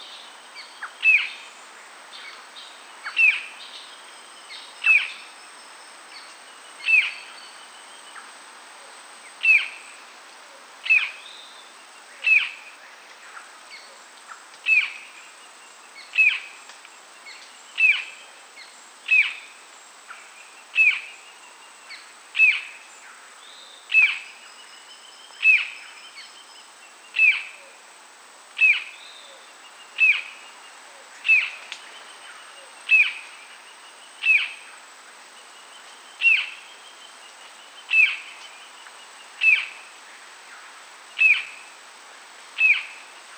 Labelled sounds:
White-browed Antbird (Myrmoborus leucophrys)